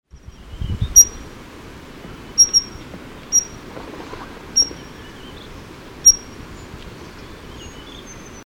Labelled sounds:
Bluish Flowerpiercer (Diglossa caerulescens)
- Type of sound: call
- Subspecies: media
- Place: Napo: pass of Cord. de los Guacamayos, Ecuador
- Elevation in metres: 2300
- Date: 1991-12-19 07:30